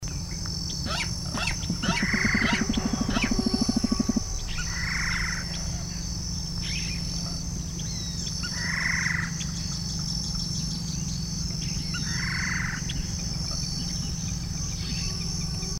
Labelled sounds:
Spotted Rail (Pardirallus maculatus)
- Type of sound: call
- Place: Rioja, San Martin, Peru
- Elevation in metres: 800
- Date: 2014-10-07 17:00
- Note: 'Chuff' and drum calls from unseen birds in response to playback in maturing rice field